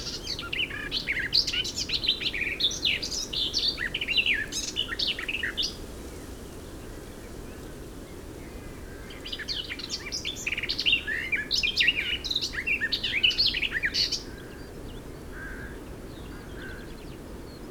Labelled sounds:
Garden Warbler (Sylvia borin)
- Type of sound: song